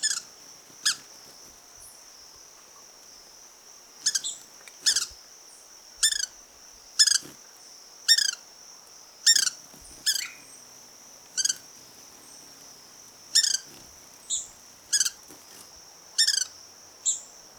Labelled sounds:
Brazilian Ruby (Clytolaema rubricauda)